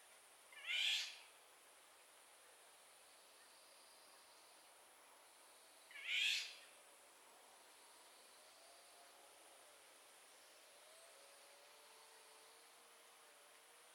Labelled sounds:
Eurasian Golden Oriole (Oriolus oriolus)
- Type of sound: begging call